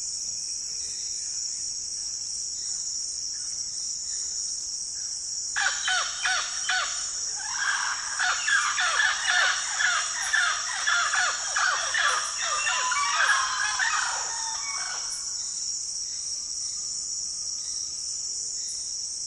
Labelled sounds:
Southern Mealy Amazon (Amazona farinosa)